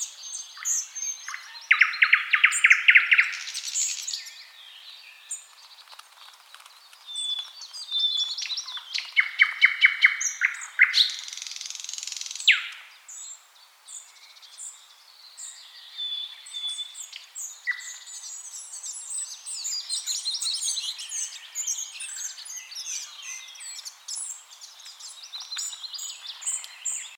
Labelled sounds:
Thrush Nightingale (Luscinia luscinia)
- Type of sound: song